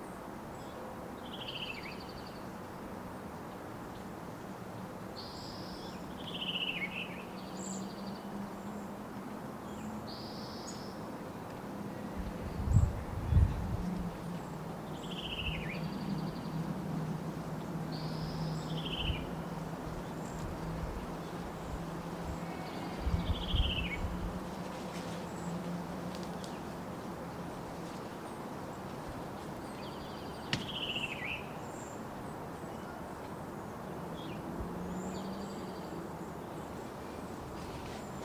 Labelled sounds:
Purple Finch (Haemorhous purpureus)
- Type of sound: song